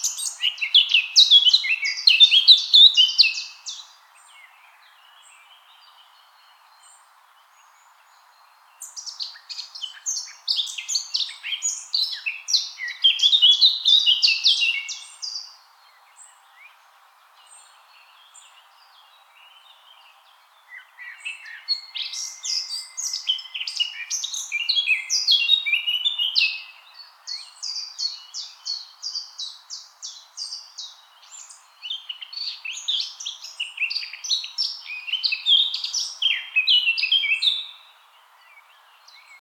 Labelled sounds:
Eurasian Blackcap (Sylvia atricapilla)
- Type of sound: song